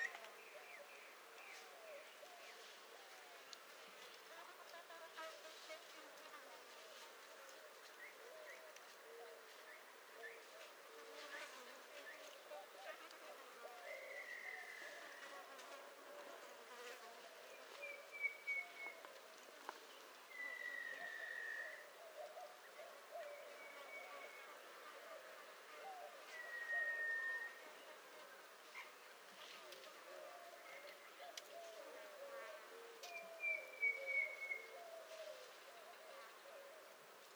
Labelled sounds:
Montezuma Quail (Cyrtonyx montezumae)